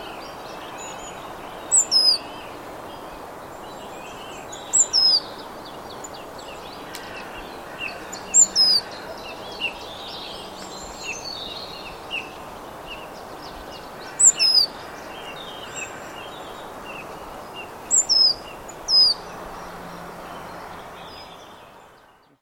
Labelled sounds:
Coal Tit (Periparus ater)
- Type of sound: song